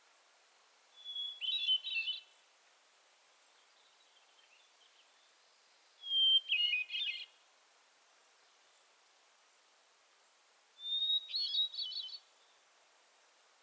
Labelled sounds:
Hermit Thrush (Catharus guttatus)
- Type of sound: song